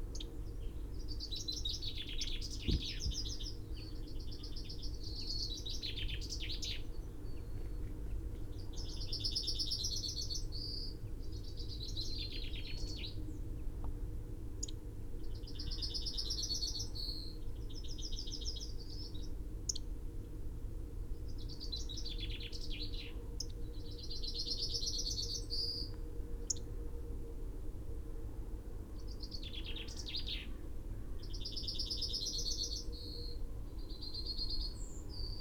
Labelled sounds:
Yellowhammer (Emberiza citrinella)